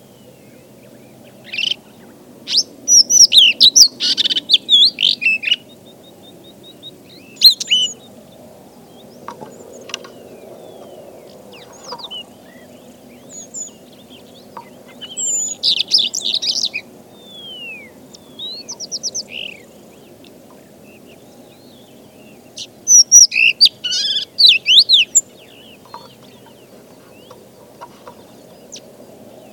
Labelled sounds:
Sabota Lark (Calendulauda sabota)
- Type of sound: song